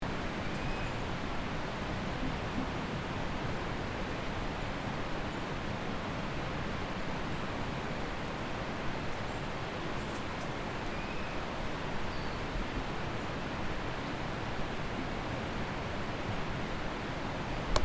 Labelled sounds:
Dusky-capped Flycatcher (Myiarchus tuberculifer)
- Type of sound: song
- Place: Liborina, Antioquia, Colombia
- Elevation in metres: 460
- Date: 2017-07-21 16:00
- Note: One male alone near a trail in forest edge of dry forest, flying for insects. Differents from XC433491 (recording distance was 200 meters from that recording). Recording distance was 10 meters